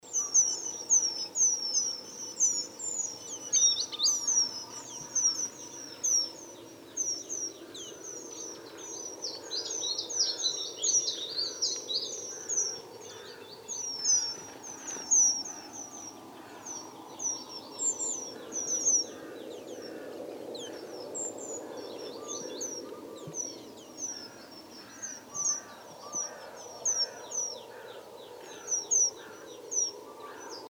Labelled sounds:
White-crowned Penduline Tit (Remiz coronatus)
- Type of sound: call
- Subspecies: coronatus
- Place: Aquoel, Kazakhstan
- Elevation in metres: 180
- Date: 2011-04-16 07:29
- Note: mass migration